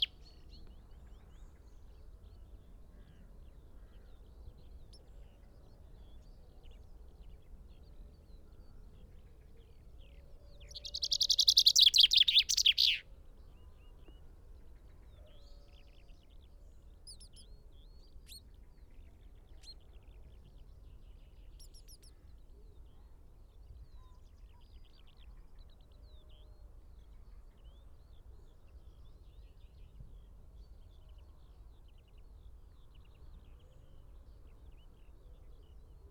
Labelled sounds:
Common Chaffinch (Fringilla coelebs)
- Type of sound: call, song
- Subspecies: coelebs
- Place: Ryedale District (near West Heslerton), North Yorkshire, England, United Kingdom
- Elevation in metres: 170
- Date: 2018-03-28 06:30